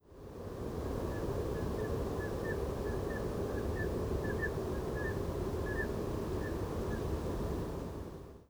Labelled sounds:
Common Scoter (Melanitta nigra)
- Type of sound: flight call, nocturnal flight call
- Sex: male
- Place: Feuguerolles-Bully (Feuguerolles bourg), Calvados, Normandie, France
- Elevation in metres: 60
- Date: 2023-03-16 23:27